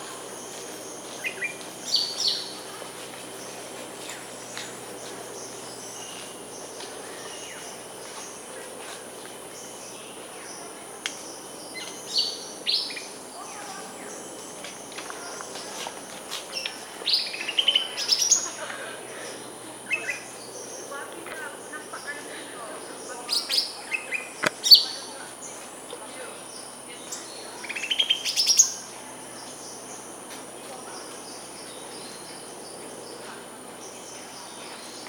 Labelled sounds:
Blue-winged Leafbird (Chloropsis moluccensis)
- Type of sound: song